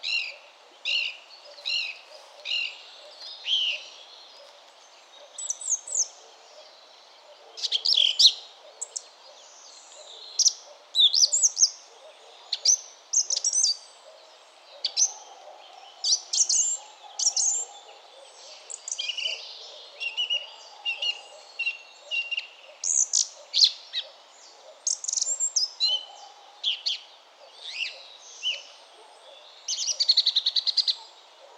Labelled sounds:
Song Thrush (Turdus philomelos)
- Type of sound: song